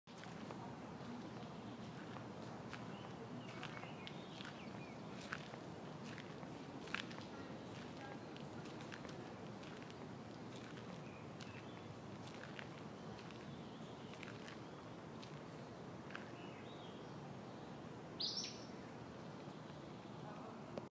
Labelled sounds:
Acadian Flycatcher (Empidonax virescens)
- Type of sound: song
- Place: Prospect Park, Brooklyn, Kings County, New York, United States
- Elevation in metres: 40
- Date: 2017-05-18 06:00